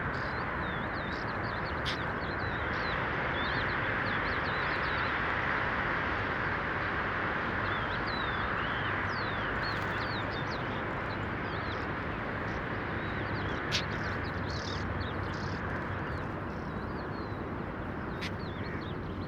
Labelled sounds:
Pied Wheatear (Oenanthe pleschanka)
- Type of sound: call
- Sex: male
- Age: adult
- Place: Dubai, Dubai, United Arab Emirates
- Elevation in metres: 0
- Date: 2023-03-30 07:00